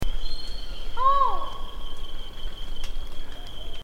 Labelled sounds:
Collared Forest Falcon (Micrastur semitorquatus)
- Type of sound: call
- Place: Reserva Ecológica de Guapi Açu (REGUA), RJ, Brazil
- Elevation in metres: 30
- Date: 2014-08-23 05:50
- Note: Bird calling from main wetlands area near volunteer grounds